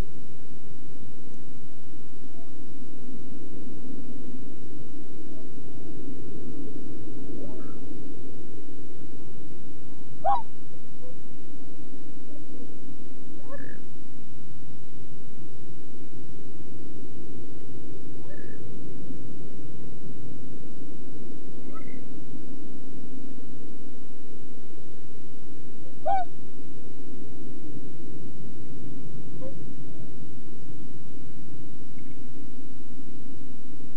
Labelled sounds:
Whooper Swan (Cygnus cygnus)
- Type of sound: call